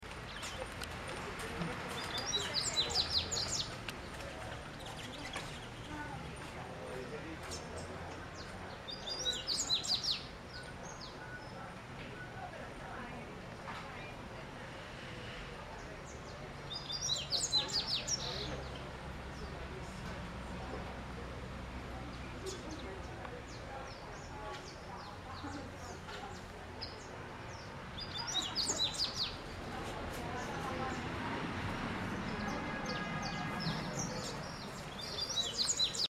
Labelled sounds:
Yellow-bellied Seedeater (Sporophila nigricollis)
- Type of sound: song
- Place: Armenia, Armenia, Quindío, Colombia
- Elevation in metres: 1400
- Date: 2017-04-19 10:00